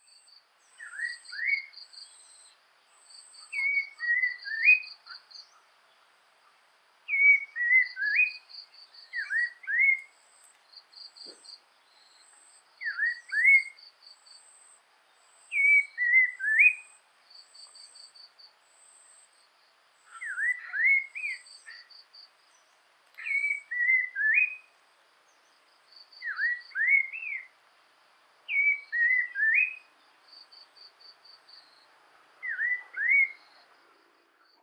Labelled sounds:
Abbott's Babbler (Malacocincla abbotti)
- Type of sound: song
- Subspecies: altera
- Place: Ban Sivilay, Vientiane Province, Laos
- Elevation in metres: 180
- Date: 2023-10-30 07:45
- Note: 2 ind. singing